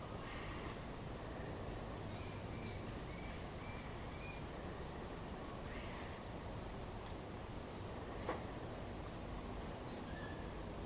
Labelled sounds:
Southern Cassowary (Casuarius casuarius)
- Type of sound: alarm call